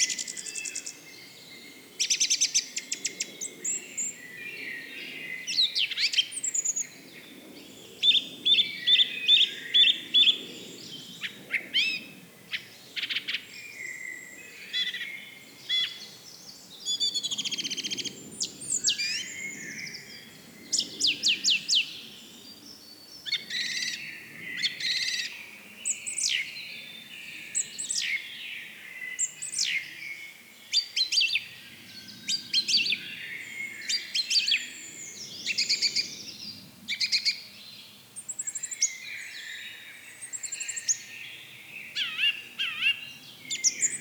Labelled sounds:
Song Thrush (Turdus philomelos)
- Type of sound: song